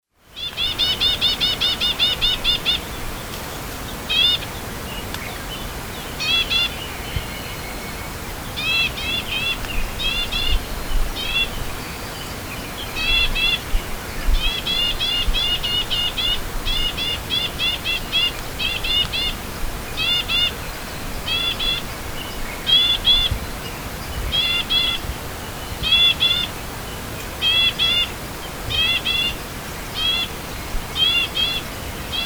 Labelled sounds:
Yellow-bellied Prinia (Prinia flaviventris)
- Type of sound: call
- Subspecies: sonitans
- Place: Fongde Village, Shanshang Township, Tainan County, Taiwan
- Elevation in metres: 5
- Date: 2010-03-01 07:10